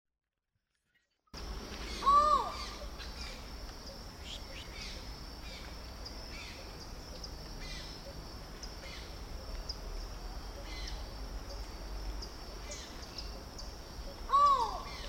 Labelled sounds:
Collared Forest Falcon (Micrastur semitorquatus)
- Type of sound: song
- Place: Campisa (Acceso restringido) - San Pedro Sula, Cortés, Honduras
- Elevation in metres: 80
- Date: 2014-01-18 17:00